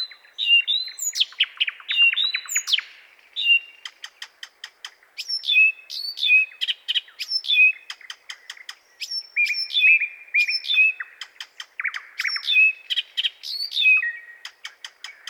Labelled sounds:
Blyth's Reed Warbler (Acrocephalus dumetorum)
- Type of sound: song